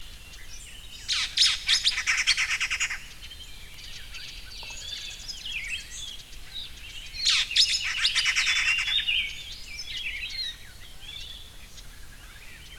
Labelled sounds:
Black-headed Saltator (Saltator atriceps)
- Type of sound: song
- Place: Bonampak, Chiapas, Mexico
- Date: 2003-04-09 09:15
- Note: ID certainty 100%. (Archiv. tape 163 side A track 18 seq. A)